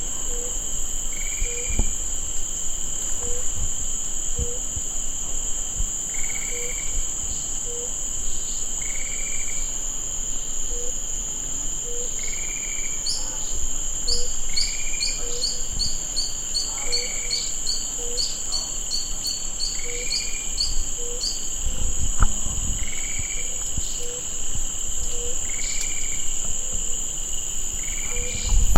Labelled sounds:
Zimmer's Tody-Tyrant (Hemitriccus minimus)
- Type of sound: call, song
- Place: Canarana, Querência, Mato Grosso, Brazil
- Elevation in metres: 340
- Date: 2011-07-06 15:00